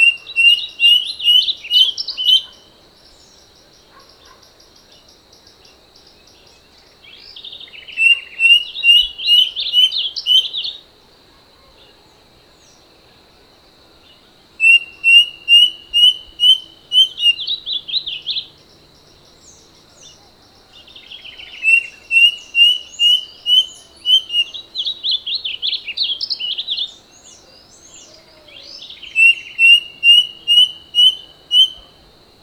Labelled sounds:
Striped Cuckoo (Tapera naevia)
- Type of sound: call